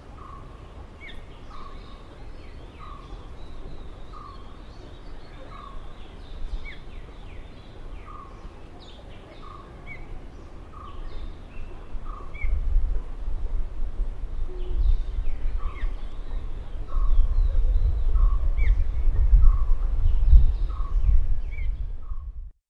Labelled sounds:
Square-tailed Bulbul (Hypsipetes ganeesa)